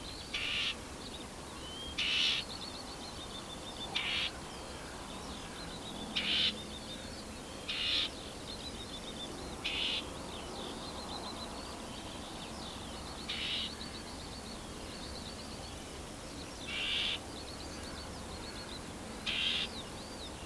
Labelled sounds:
Common Whitethroat (Curruca communis)
- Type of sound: alarm call
- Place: Davron, Yvelines, Île-de-France, France
- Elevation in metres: 110
- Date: 2020-04-09 07:00